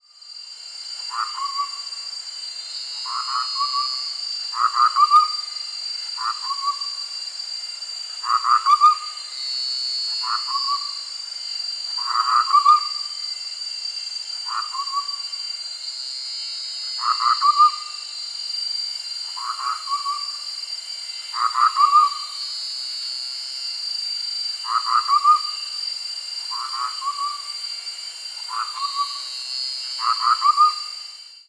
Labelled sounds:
Sunda Scimitar Babbler (Pomatorhinus bornensis)
- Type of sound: call, subsong
- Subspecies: occidentalis
- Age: adult
- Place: Mersing (near Kahang), Johor, Malaysia
- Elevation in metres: 260
- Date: 2017-08-19 11:30